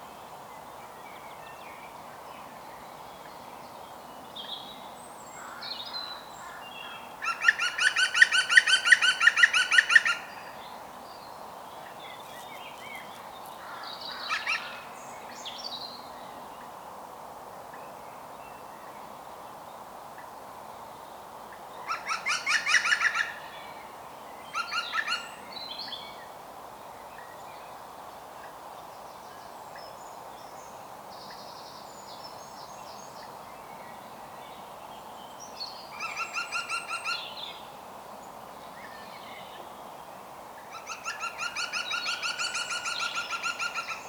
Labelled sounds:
European Green Woodpecker (Picus viridis)